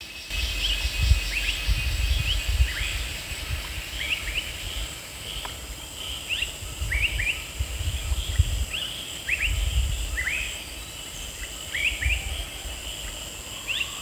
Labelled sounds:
Yellow-browed Bulbul (Acritillas indica)
- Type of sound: call
- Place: Coimbatore, Tamil Nadu, India
- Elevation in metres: 750
- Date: 2019-07-28 06:00
- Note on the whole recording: One of the two birds could be seen calling from a bamboo thicket